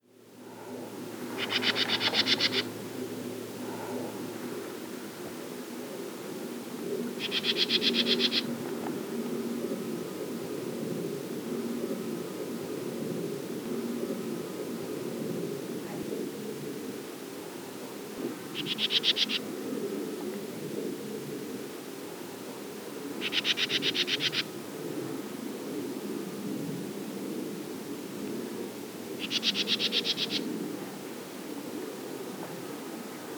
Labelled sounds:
House Wren (Troglodytes aedon)
- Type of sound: call
- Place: Joshua Tree National Park, (Lost Palms Oasis Trail), California, United States
- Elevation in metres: 950
- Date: 2017-02-16 15:13